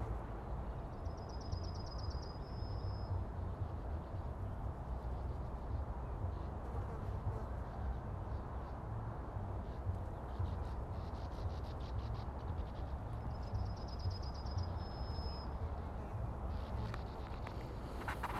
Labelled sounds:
Yellowhammer (Emberiza citrinella)
- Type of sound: song
- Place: Mykolaiv, Mykolaivs'kyi district, Lviv Oblast, Ukraine
- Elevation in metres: 340
- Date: 2023-07-02 13:00